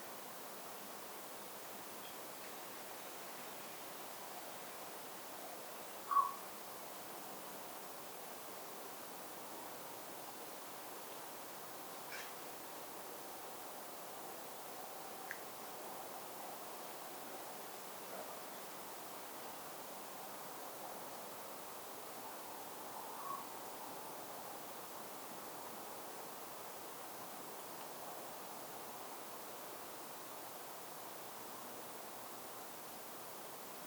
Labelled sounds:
Eurasian Bittern (Botaurus stellaris)
- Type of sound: flight call